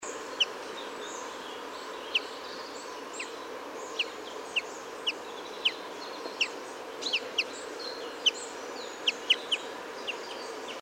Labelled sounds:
Common Chaffinch (Fringilla coelebs)
- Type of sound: flight call
- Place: El Baix Llobregat (near Abrera), Barcelona, Catalunya, Spain
- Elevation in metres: 90
- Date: 2019-11-30 10:00